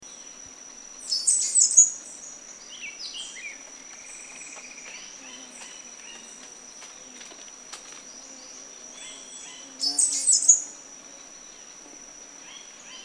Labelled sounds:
Sooty Grassquit (Asemospiza fuliginosa)
- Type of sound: canto
- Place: Serra da Curiosidade, Carolina-MA, Maranhão, Brazil
- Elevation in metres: 330
- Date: 2016-04-16 09:50
- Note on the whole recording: habitat:Mata Úmida de Baixão; recorder:Sony PCM-M10; microphone:Sennheiser ME-066; volume setting:6.; weather:Ensolarado